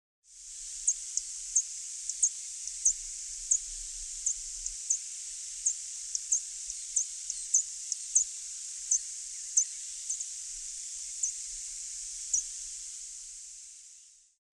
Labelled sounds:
Short-tailed Emerald (Chlorostilbon poortmani)
- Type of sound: song?
- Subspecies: euchloris
- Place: Villa de Leyva, Boyaca, Colombia
- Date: 2002-06-23 7:42